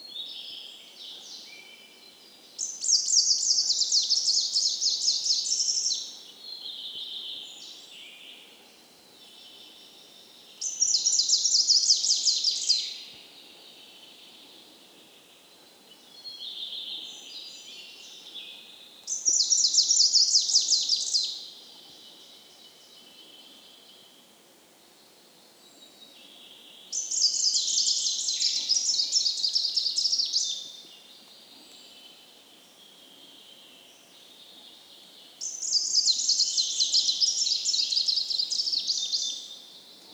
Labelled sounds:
Greenish Warbler (Phylloscopus trochiloides)
- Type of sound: song